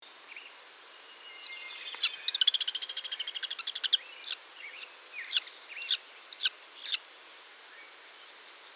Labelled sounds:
Lewis's Woodpecker (Melanerpes lewis)
- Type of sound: call
- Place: Four Mile Draw Rd, Custer State Park, South Dakota, United States
- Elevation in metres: 1400
- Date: 2015-06-26 06:00